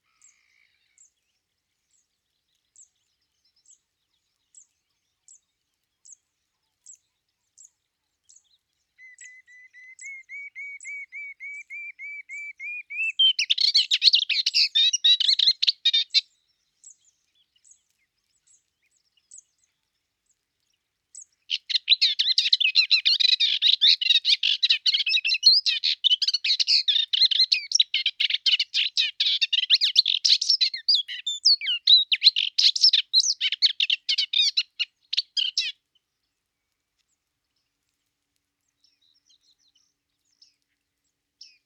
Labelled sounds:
Moustached Warbler (Acrocephalus melanopogon)
- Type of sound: song